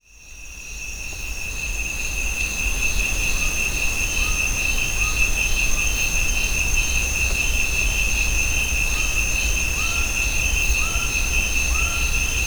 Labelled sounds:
Laughing Falcon (Herpetotheres cachinnans)
- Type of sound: song
- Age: adult
- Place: Brasilia, Federal District, Brazil
- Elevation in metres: 950
- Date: 2023-11-19 19:09
- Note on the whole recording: Cerrado, mata seca, por do sol às 18:23 Áudio com normalização: -3dB Sequência das vocalizações registradas: às 19:09 - XC844768 (este) às 19:12 - XC844767 às 19:19 - XC844777 às 20:18 - XC844782 Havia dois individuos na área